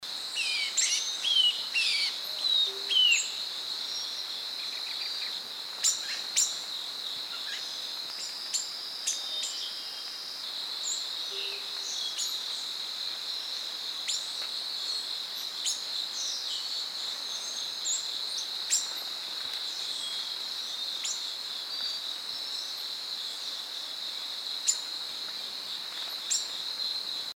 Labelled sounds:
Cinnamon Ibon (Hypocryptadius cinnamomeus)
- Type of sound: call, song
- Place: New Bataan, Compostela Valley, Davao Region, Philippines
- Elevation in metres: 1200
- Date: 2020-02-12 06:24